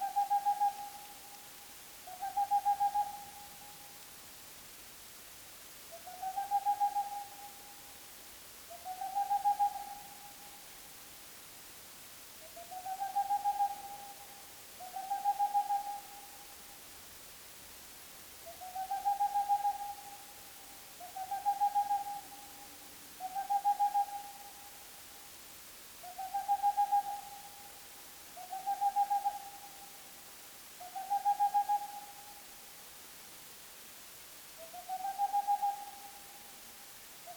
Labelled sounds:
Boreal Owl (Aegolius funereus)